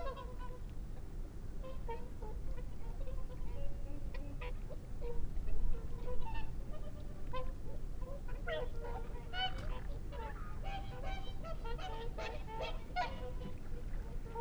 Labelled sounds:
Whooper Swan (Cygnus cygnus)